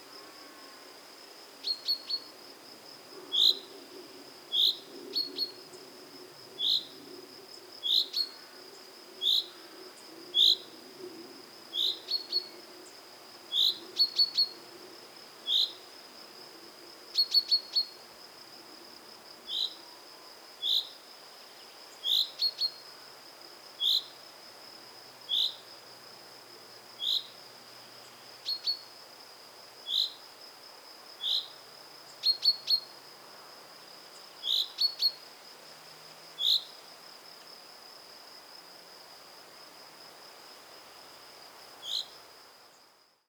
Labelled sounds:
Common Chaffinch (Fringilla coelebs)